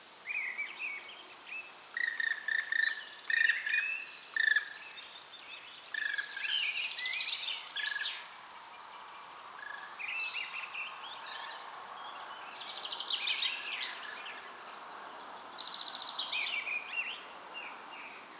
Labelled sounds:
Black Woodpecker (Dryocopus martius)
- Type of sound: call, flight call, rolled call
- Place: Grande-Rivière Château, Jura, Bourgogne-Franche-Comté, France
- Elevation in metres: 900
- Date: 2021-03-25 06:30